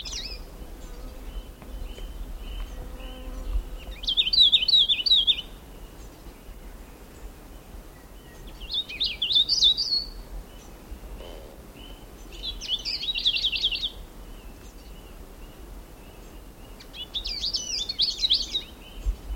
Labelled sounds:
Lompobattang Leaf Warbler (Phylloscopus sarasinorum)
- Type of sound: song
- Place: Sulawesi; Lore Lindu NP, above Anaso, Indonesia
- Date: 2000-04-04
- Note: Previously published on AVoCet as AV5431. Certainty: 100%. ID determined by: not specifically indicated; recordist normally sees birds recorded and indicates if any question; matches AV cuts. GPS: Xeno-canto